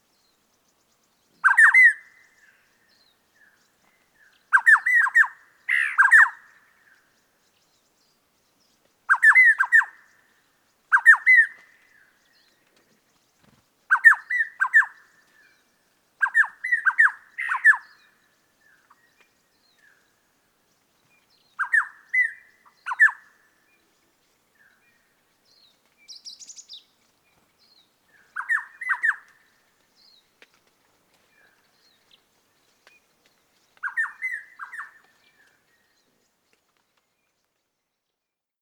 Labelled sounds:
Rusty-cheeked Scimitar Babbler (Erythrogenys erythrogenys)
- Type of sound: song